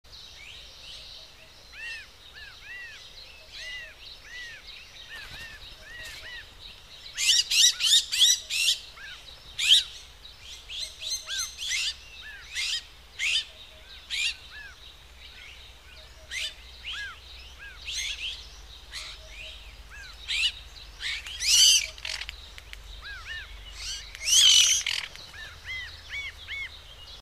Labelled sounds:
Iberian Magpie (Cyanopica cooki)
- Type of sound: call, flight call
- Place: río parroso, cantillana, sevilla, andalucía, Spain
- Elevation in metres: 20
- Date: 2017-06-04